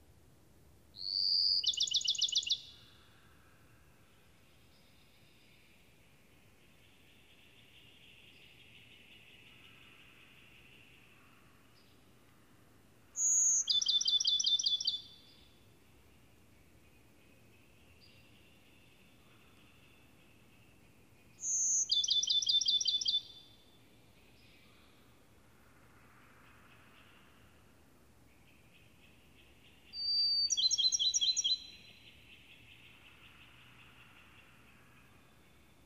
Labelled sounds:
Bachman's Sparrow (Peucaea aestivalis)
- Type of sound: song